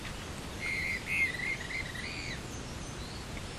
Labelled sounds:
Swainson's Flycatcher (Myiarchus swainsoni)
- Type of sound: song
- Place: Estrada do Balneário, PARNA Lagoa do Peixe, Mostardas, Rio Grande do Sul, Brazil
- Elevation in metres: 0
- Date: 2013-10-24 09:00